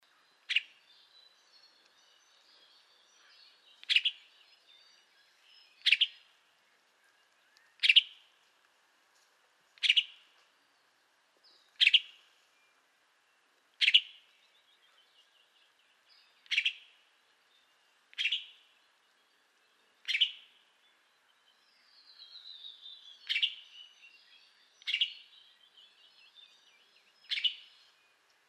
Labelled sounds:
Flame-colored Tanager (Piranga bidentata)
- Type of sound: call
- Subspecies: bidentata
- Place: Rancho Santa Barbara, Sonora, Mexico
- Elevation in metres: 1100
- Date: 2018-05-12 07:13
- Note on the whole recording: same bird as previous recording (XC449535 ), which is natural